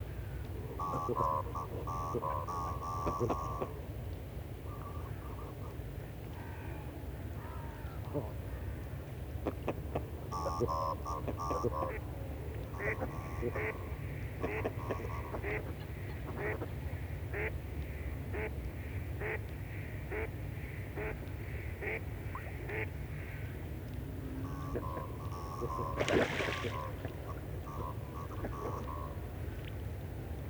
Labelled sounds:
Common Merganser (Mergus merganser)
- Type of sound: call
- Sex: male
- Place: Great Britain (near Beningbrough), North Yorkshire, England, United Kingdom
- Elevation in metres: 10
- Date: 2022-11-06 06:00
- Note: courtship call male at roost "pa-poor"; unmodified recording